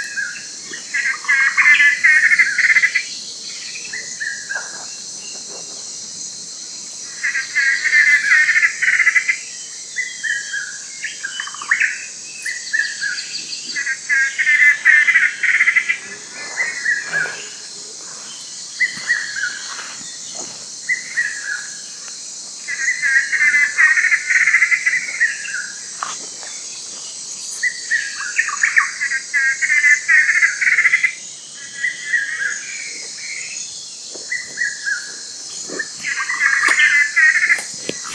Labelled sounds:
Lowland Tiny Greenbul (Phyllastrephus debilis)
- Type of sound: call